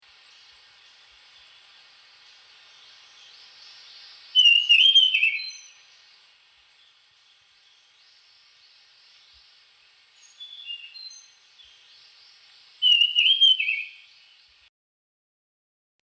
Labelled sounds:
Rufous-throated Fulvetta (Schoeniparus rufogularis)
- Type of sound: song
- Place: India